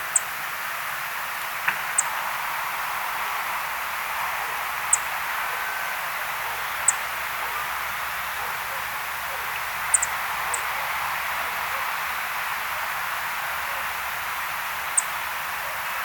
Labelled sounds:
Cirl Bunting (Emberiza cirlus)
- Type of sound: call